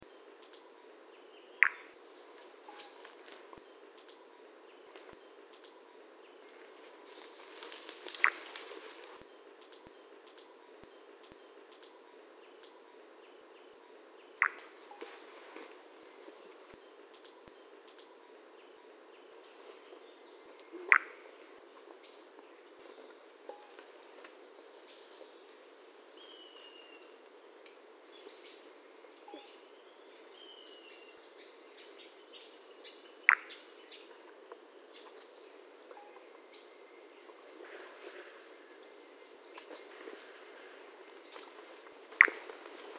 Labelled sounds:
Arfak Astrapia (Astrapia nigra)
- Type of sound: call
- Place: near Camp David, Arfak Mountains, Papua, Indonesia
- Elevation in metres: 1900
- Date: 2009-07-16 07:30
- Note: calls from an adult male on the top of a steep ridge